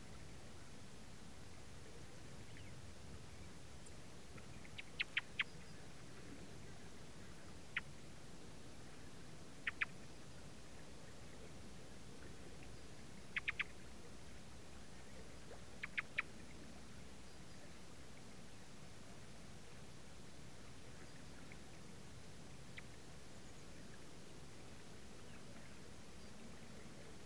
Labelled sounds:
Song Thrush (Turdus philomelos)
- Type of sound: alarm call
- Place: Barleycove, County Cork, Ireland
- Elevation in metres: 0
- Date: 2022-12-09 08:00